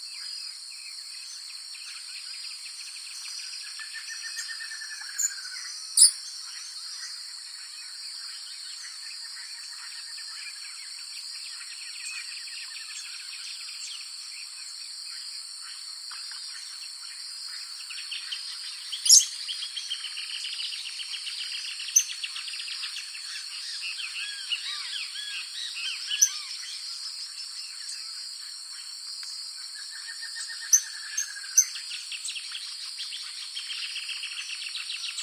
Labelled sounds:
Cattle Tyrant (Machetornis rixosa)
- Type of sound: call